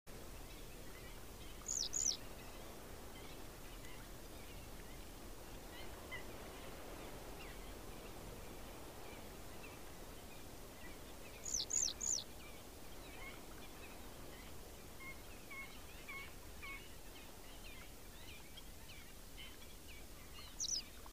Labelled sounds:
Western Yellow Wagtail (Motacilla flava)
- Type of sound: call
- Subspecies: iberiae
- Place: salinas de bonanza, sanlúcar de barrameda, cádiz, andalucía, Spain
- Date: 2016-06-18